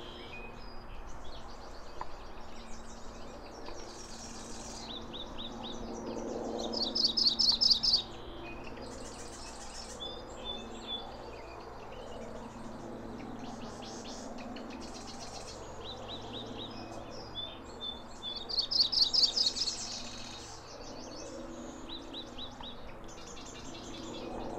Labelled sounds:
American Yellow Warbler (Setophaga aestiva)